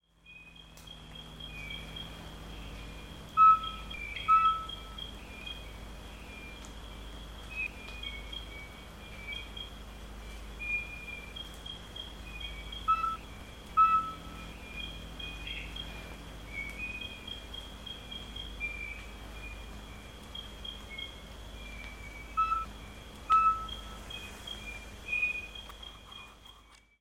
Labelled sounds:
Mountain Scops Owl (Otus spilocephalus)
- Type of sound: call
- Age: adult
- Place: Gunung Alab Substation, Sabah, Malaysia
- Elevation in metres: 1900
- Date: 2022-09-04 04:00